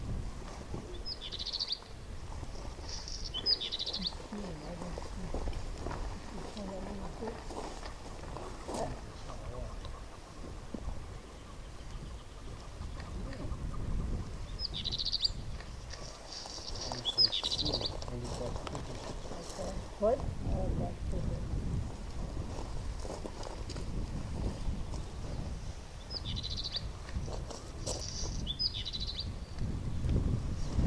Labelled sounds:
Black Redstart (Phoenicurus ochruros)
- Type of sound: song
- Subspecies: phoenicuroides
- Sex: male
- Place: Bayandalai, Ömnögovi, Mongolia
- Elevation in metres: 2300
- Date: 2018-06-12 08:00